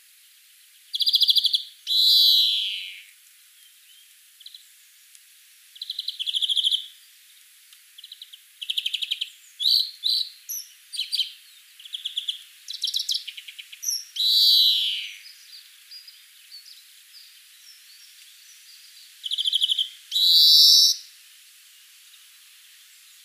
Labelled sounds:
European Greenfinch (Chloris chloris)
- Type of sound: song